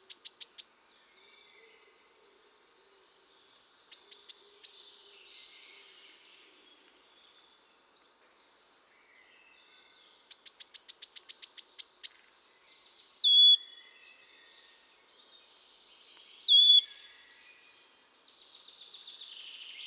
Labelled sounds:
Wood Warbler (Phylloscopus sibilatrix)
- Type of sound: alarm call